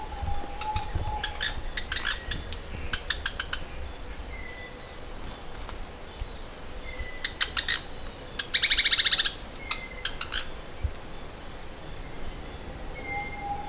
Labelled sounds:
Black-and-white Tody-Flycatcher (Poecilotriccus capitalis)
- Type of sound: call, song
- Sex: male
- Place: Novo Repartimento, Pará, Brazil
- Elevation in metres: 130
- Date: 2018-01-22 08:30